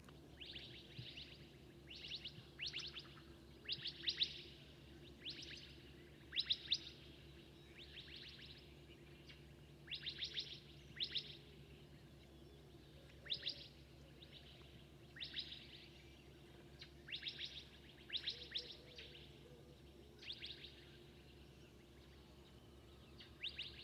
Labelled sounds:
Curve-billed Thrasher (Toxostoma curvirostre)
- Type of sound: call